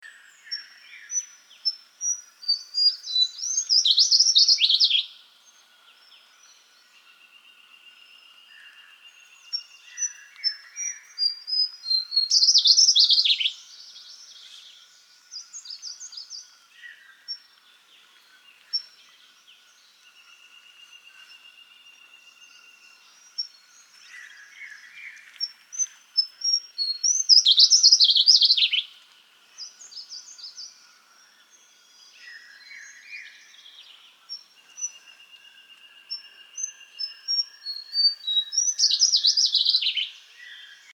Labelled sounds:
Slaty-bellied Tesia (Tesia olivea)
- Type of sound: song
- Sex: male
- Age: adult
- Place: Monka, Mongar, Bhutan
- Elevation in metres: 2000
- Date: 2023-04-28 07:40
- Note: Minor editing to reduce low pitch handling noise